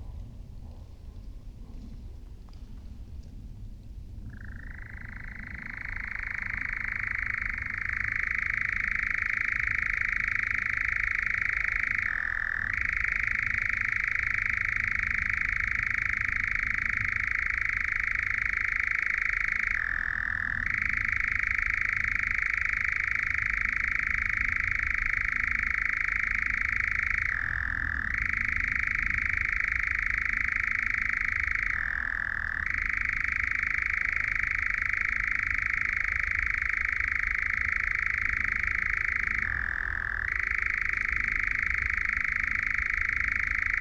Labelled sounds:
European Nightjar (Caprimulgus europaeus)
- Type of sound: song